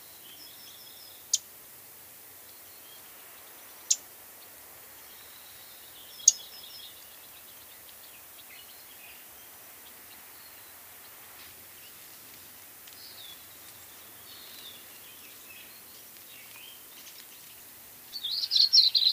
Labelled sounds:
Black-throated Grey Warbler (Setophaga nigrescens)